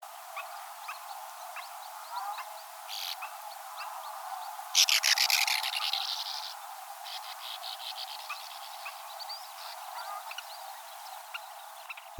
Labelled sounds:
Sand Martin (Riparia riparia)
- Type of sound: flight call
- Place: Kazaly District, Kyzylorda Province, Kazakhstan
- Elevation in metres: 90
- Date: 2014-05-16 07:00